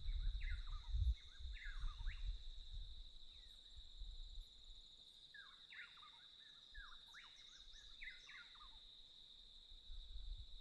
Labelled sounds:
Rosy Thrush-tanager (Rhodinocichla rosea)
- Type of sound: song